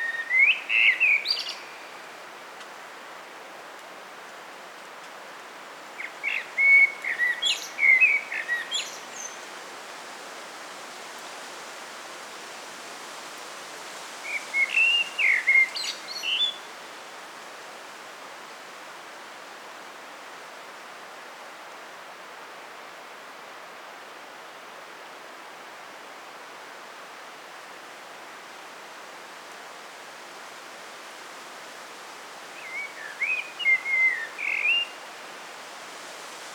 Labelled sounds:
Common Blackbird (Turdus merula)
- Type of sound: song